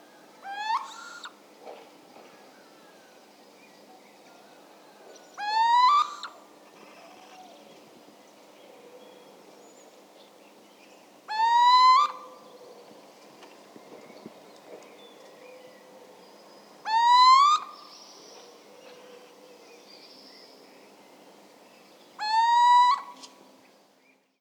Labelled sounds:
Little Owl (Athene noctua)